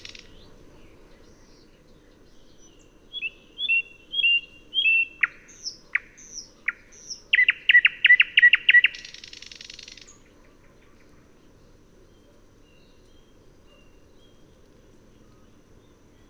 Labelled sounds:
Thrush Nightingale (Luscinia luscinia)
- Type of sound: song